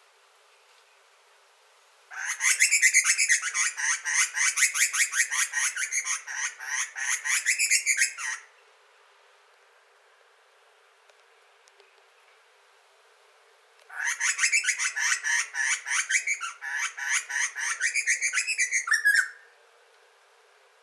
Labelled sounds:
Grey Butcherbird (Cracticus torquatus)